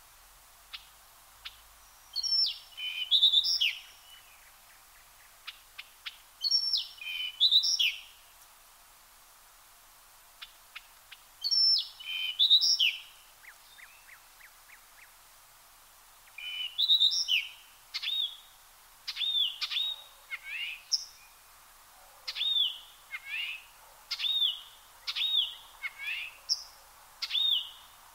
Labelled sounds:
Blyth's Reed Warbler (Acrocephalus dumetorum)